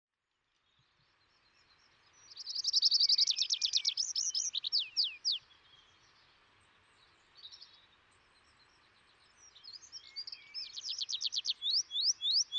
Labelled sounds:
Tree Pipit (Anthus trivialis)
- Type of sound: song
- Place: Hayedo de Montegrande (near Páramo), Asturias, Principado de Asturias, Spain
- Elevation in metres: 1200
- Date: 2021-04-12 18:00